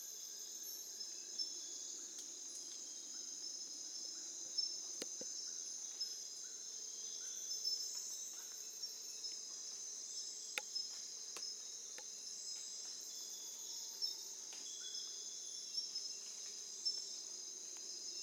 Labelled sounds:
White-winged Potoo (Nyctibius leucopterus)
- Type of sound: call
- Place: Cabo Frio, Amazonas, Brazil
- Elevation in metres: 140
- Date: 2018-06-29 05:37
- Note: Recording spliced before the last call